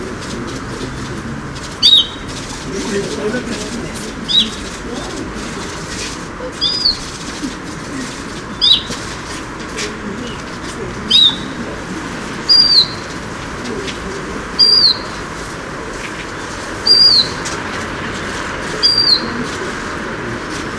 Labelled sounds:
Siberian Rubythroat (Calliope calliope)
- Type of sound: alarm call
- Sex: male
- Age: juvenile
- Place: Vänersborg Municipality, Västra Götalands län, Sweden
- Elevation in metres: 60
- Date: 2021-11-21 11:00
- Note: The bird perched in top of a bush about two meters above the Telinga microphone I used for the recording, probably a bit disturbed by all the birders surrounding him. The recording also includes a lot of distrubing noise from camera shutters. No modifications of the recording has been done